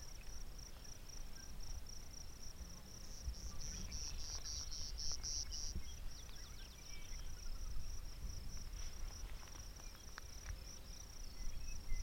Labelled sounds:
Clay-colored Sparrow (Spizella pallida)
- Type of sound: song
- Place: Bowdoin National Wildlife Refuge, Phillips Co., Montana, United States
- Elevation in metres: 700
- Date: 2015-05-29 14:52